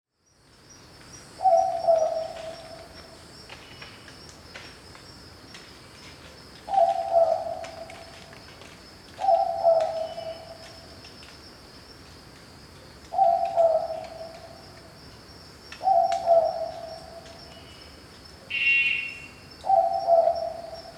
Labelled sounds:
Australian Boobook (Ninox boobook)
- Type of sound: song
- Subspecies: lurida
- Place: Paluma Range National Park, Queensland, Australia
- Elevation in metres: 900
- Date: 2022-02-10 21:30